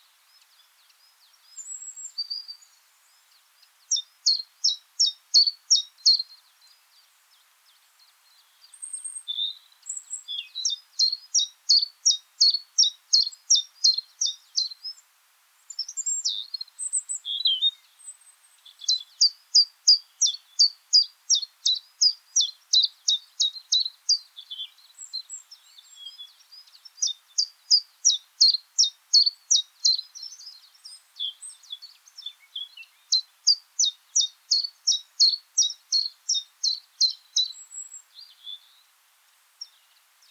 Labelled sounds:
Common Chiffchaff (Phylloscopus collybita)
- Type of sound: song